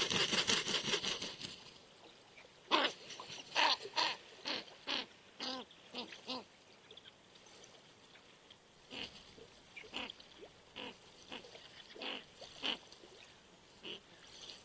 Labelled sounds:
Northern Raven (Corvus corax)
- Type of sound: call